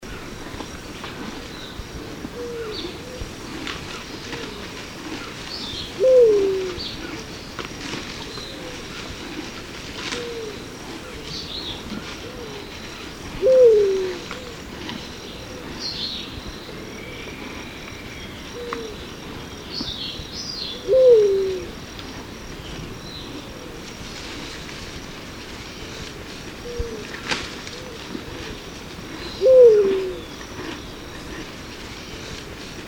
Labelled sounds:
Ochre-bellied Dove (Leptotila ochraceiventris)
- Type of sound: song
- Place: Guayas: 13.5 km N Salanguillo, Ecuador
- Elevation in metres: 380
- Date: 1992-07-17 8:30